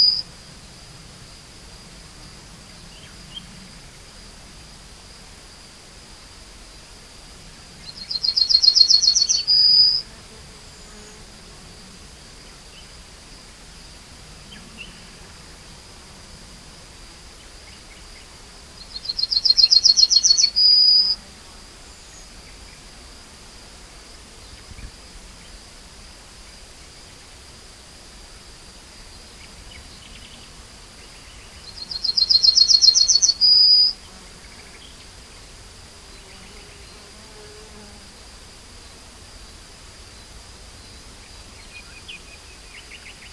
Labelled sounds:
Yellowhammer (Emberiza citrinella)
- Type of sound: song